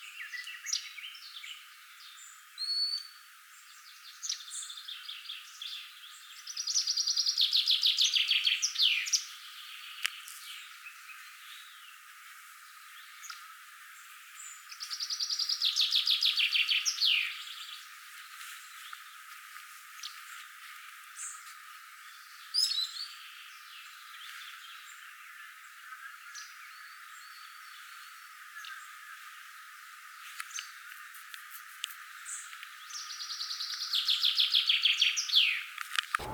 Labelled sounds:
Common Chaffinch (Fringilla coelebs)
- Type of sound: song